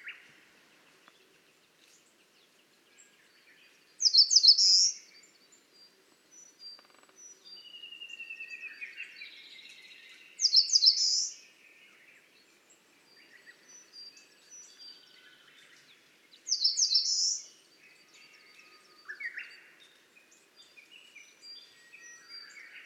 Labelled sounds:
Eastern Crowned Warbler (Phylloscopus coronatus)
- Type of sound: song